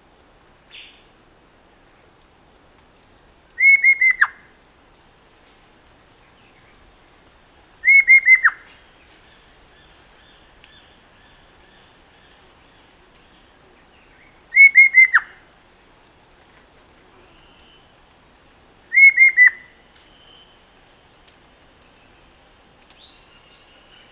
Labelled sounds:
Masked Antpitta (Hylopezus auricularis)
- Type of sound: call